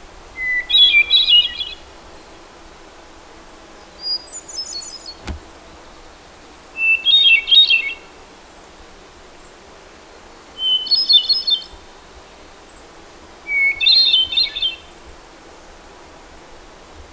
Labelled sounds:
Hermit Thrush (Catharus guttatus)
- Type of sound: song